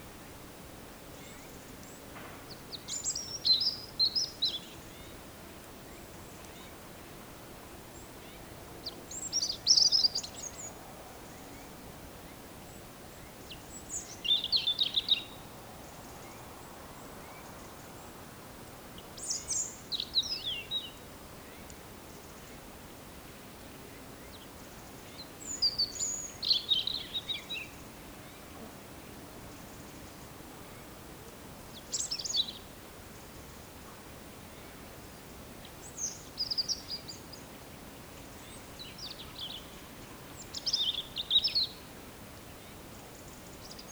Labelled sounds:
European Robin (Erithacus rubecula)
- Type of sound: song